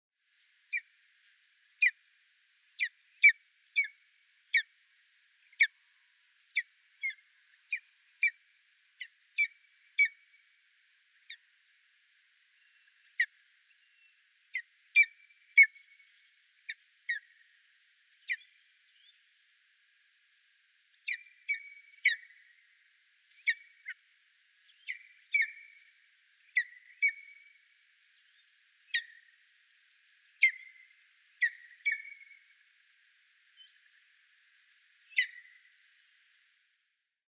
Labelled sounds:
Lesser Spotted Eagle (Clanga pomarina)
- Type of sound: call, song
- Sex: male
- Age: adult
- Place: Gmina Krasiczyn (near Krasiczyn), przemyski, Podkarpackie, Poland
- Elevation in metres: 220
- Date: 2017-07-28 13:00
- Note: Male displaying over the hunting ground to the female in the presence of Buzzard